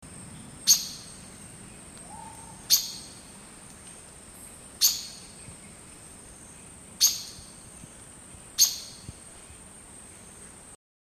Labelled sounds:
Black-tailed Leaftosser (Sclerurus caudacutus)
- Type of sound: call
- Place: camp Aya, Trinité Nature Reserve, French Guiana
- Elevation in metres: 150
- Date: 2007-10-13 16:00